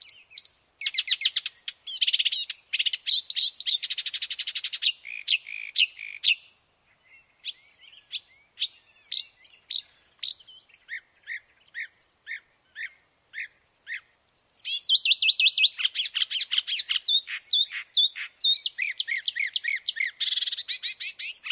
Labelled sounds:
Marsh Warbler (Acrocephalus palustris)